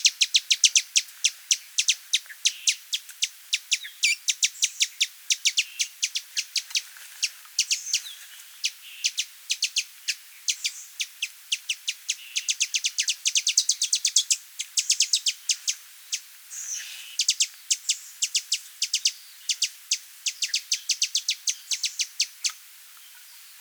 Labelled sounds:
Rufous-capped Brushfinch (Atlapetes pileatus)
- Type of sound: call
- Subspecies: pileatus
- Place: Parque las maravillas, Ciudad de México, Mexico
- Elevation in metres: 3000
- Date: 2020-07-25 07:30